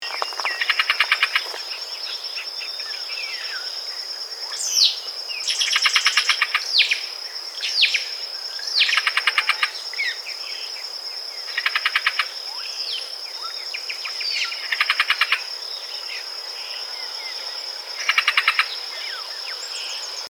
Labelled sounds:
Henna-hooded Foliage-gleaner (Clibanornis erythrocephalus)
- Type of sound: song
- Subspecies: erythrocephalus
- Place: Jorupe reserve, east of Macará, Loja, Ecuador
- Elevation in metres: 600
- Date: 2008-01-19 10:10